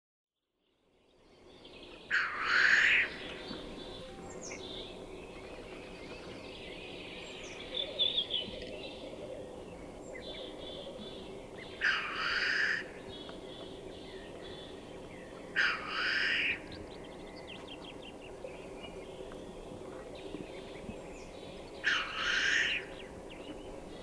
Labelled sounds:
Black Grouse (Lyrurus tetrix)
- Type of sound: call, fight call or battle call between fighting males
- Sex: male
- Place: Furnes, Hosbjor, county of Hedmark, Norway
- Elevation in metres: 420
- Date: 2014-04-11 06:30